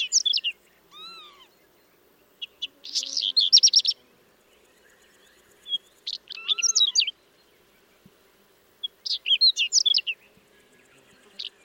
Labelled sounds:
Whinchat (Saxicola rubetra)
- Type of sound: song